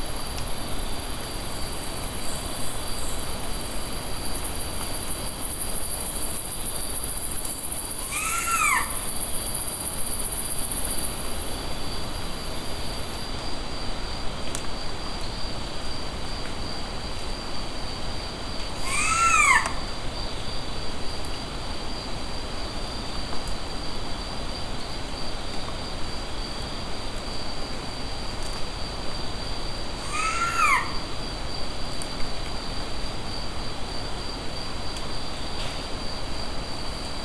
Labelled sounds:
Black-and-white Owl (Strix nigrolineata)
- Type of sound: call